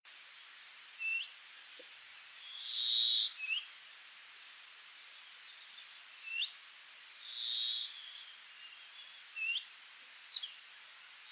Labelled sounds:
Brambling (Fringilla montifringilla)
- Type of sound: alarm call, song
- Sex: male
- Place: Lierne, Trøndelag, Norway
- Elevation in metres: 480
- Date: 2019-07-04 12:00